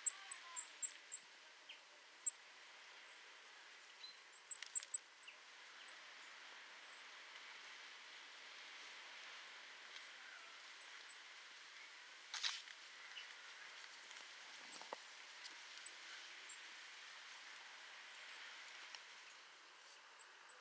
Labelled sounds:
Goldcrest (Regulus regulus)